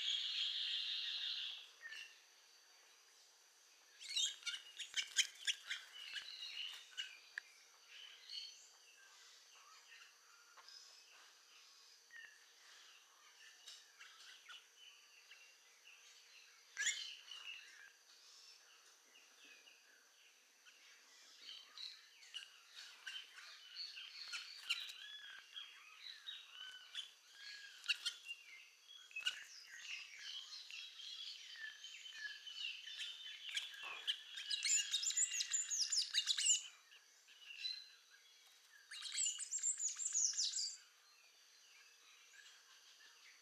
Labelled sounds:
Palm Tanager (Thraupis palmarum)